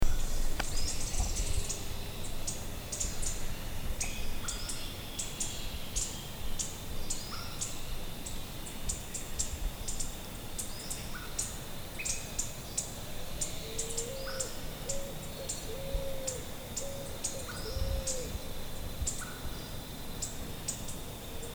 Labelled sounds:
Hooded Tanager (Nemosia pileata)
- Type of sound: call
- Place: Três Lagoas, Três Lagoas, Mato Grosso do Sul, Brazil
- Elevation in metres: 320
- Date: 2012-06-30 06:30
- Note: FNJV 29384 - Casa da Floresta